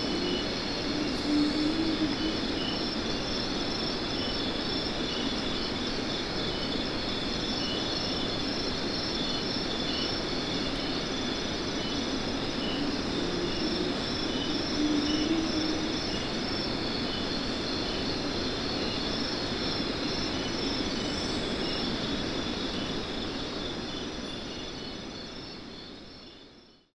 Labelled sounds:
Nocturnal Curassow (Nothocrax urumutum)
- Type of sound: song